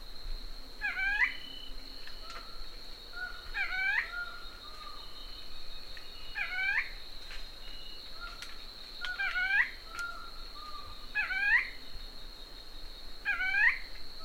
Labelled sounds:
Ruddy Foliage-gleaner (Clibanornis rubiginosus)
- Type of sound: song